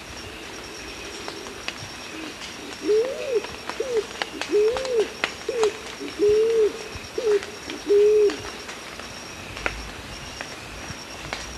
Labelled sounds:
Scaled Pigeon (Patagioenas speciosa)
- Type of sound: song